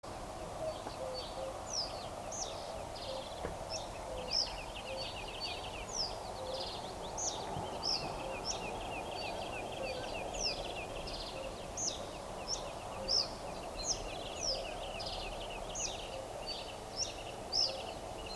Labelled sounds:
Common Reed Bunting (Emberiza schoeniclus)
- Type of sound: song
- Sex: male
- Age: adult
- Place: Purovsky District, Yamalo-Nenetskiy, Russian Federation
- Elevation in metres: 110
- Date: 2018-06-09 20:00